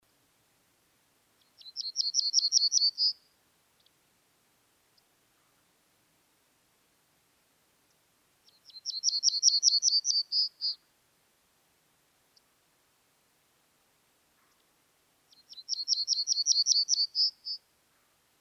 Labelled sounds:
Yellowhammer (Emberiza citrinella)
- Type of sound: song
- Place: Dvietes paliene, Ilūkstes novads, Latvia
- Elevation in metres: 90
- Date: 2009-03-20 07:30